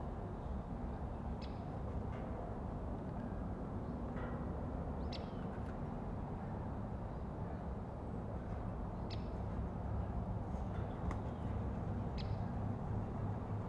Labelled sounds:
Great Spotted Woodpecker (Dendrocopos major)
- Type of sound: call
- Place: Mykolaiv, Mykolaivs'kyi district, L'vivs'ka oblast, Ukraine
- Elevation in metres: 280
- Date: 2023-08-09 08:00